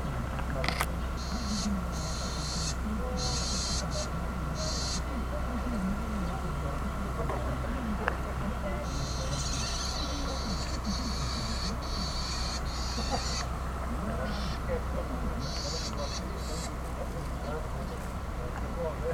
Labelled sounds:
Red-backed Shrike (Lanius collurio)
- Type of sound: begging call